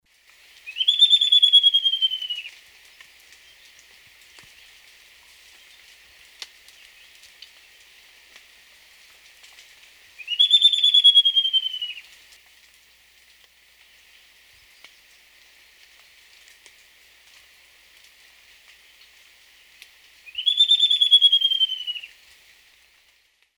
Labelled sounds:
Slaty-crowned Antpitta (Grallaricula nana)
- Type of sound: song
- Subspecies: nana
- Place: Zamora-Chinchipe: Tapichalaca reserve, Quebrada Honda, Ecuador
- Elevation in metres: 2500